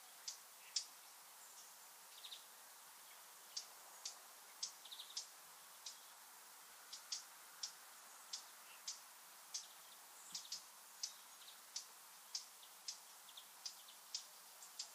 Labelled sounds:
Eurasian Blackcap (Sylvia atricapilla)
- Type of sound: call